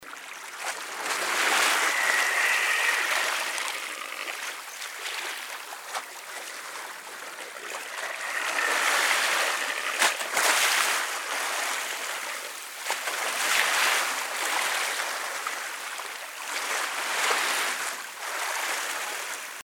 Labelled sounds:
Northern Giant Petrel (Macronectes halli)
- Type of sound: call
- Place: South Bay, approx 7 km S, near Kaikoura, South Island, New Zealand
- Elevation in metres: -30
- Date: 2015-11-20 10:00
- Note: Aggressive vocalizations (the rasps) from several birds as they squabbled chum bait dragging behind boat. Wave noise. The longer rasps were usually given as a new bird flew in and landed, adopting a hunched posture with neck extended and wings well out to sides